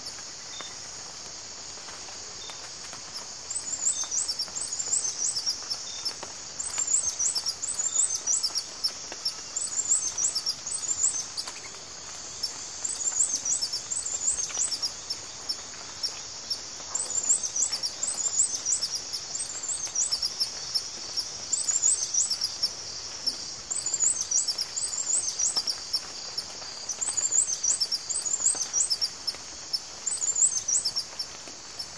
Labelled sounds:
Straight-billed Hermit (Phaethornis bourcieri)
- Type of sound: song